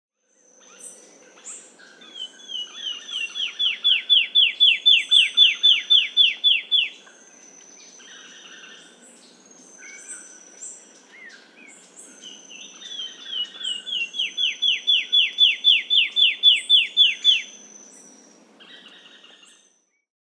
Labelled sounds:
Riverbank Warbler (Myiothlypis rivularis)
- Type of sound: song
- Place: Microregion of Caraguatatuba, São Paulo, Brazil
- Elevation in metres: 50
- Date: 2012-05-27 09:00